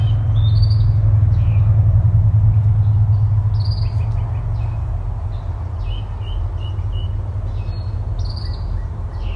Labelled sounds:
Tropical Kingbird (Tyrannus melancholicus)
- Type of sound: song
- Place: Hassayampa River Preserve, Wickenburg, Maricopa County, Arizona, United States
- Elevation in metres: 600
- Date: 2018-05-06 13:30